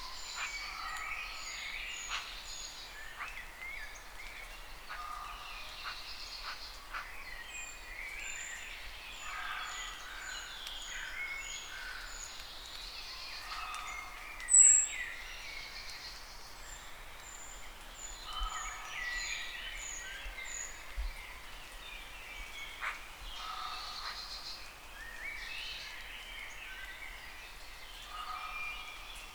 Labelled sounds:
Eurasian Treecreeper (Certhia familiaris)